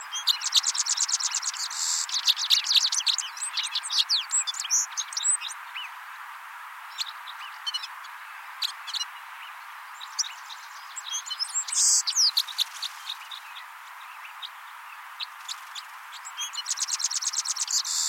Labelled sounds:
Citril Finch (Carduelis citrinella)
- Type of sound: call, song
- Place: Innertkirchen, Oberhasli, Bern, Switzerland
- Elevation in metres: 2000
- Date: 2017-05-27 06:45